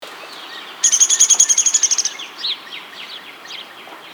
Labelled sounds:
Downy Woodpecker (Dryobates pubescens)
- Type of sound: call
- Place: Bancroft Neighborhood, Minneapolis, Hennepin County, Minnesota, United States
- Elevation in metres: 260
- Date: 2016-04-19 9:06